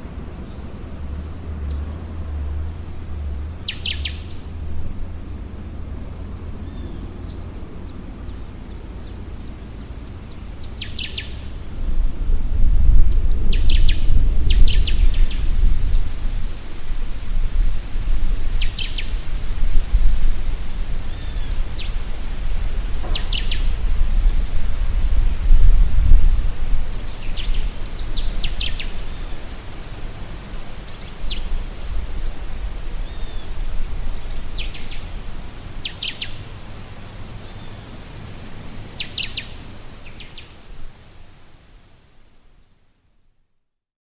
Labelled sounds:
Temminck's Seedeater (Sporophila falcirostris)
- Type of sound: song